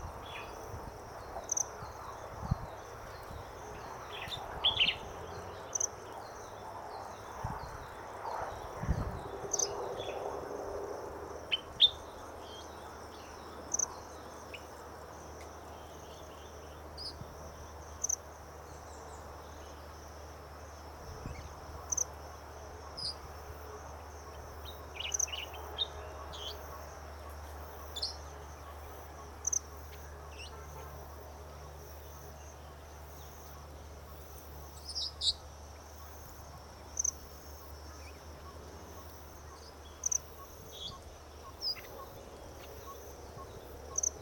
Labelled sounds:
Senegal Parrot (Poicephalus senegalus)
- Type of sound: call